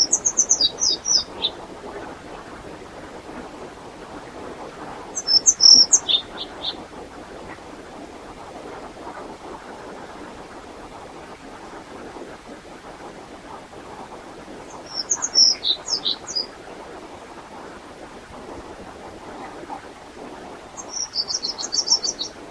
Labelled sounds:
Semicollared Flycatcher (Ficedula semitorquata)